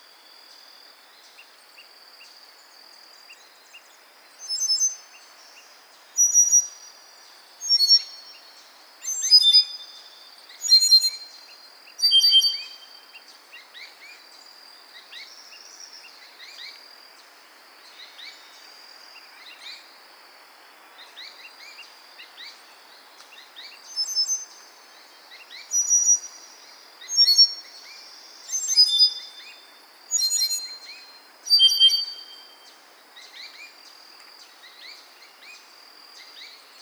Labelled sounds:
Andean Solitaire (Myadestes ralloides)
- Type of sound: song